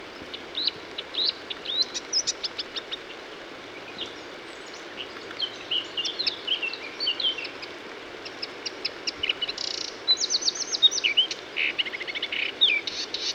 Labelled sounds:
Marsh Warbler (Acrocephalus palustris)
- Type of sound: mimicry/imitation, song
- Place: Le Reposoir, Haute-Savoie, Auvergne-Rhône-Alpes, France
- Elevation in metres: 1600
- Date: 2020-06-10 07:00